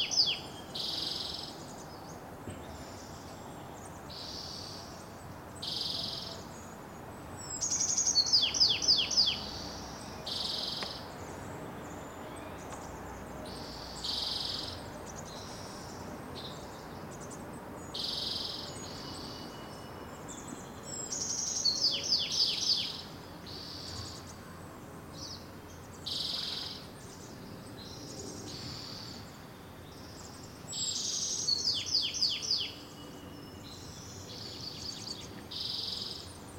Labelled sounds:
Bewick's Wren (Thryomanes bewickii)
- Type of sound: call